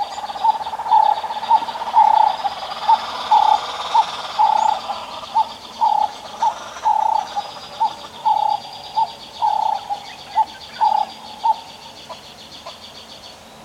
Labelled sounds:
Green Wood Hoopoe (Phoeniculus purpureus)
- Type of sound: call